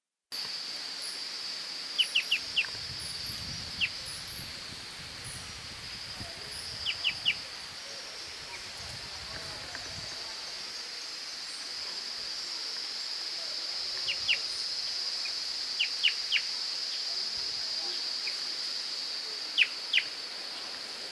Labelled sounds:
Rufous-margined Antwren (Herpsilochmus rufimarginatus)